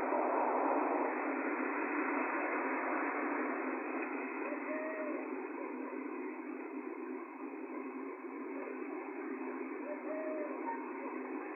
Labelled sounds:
Eurasian Collared Dove (Streptopelia decaocto)
- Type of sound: song